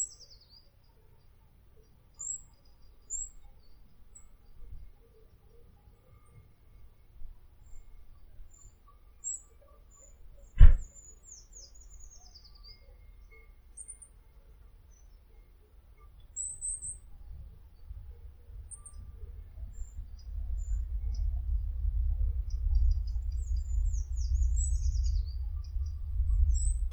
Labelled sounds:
Goldcrest (Regulus regulus)
- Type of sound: call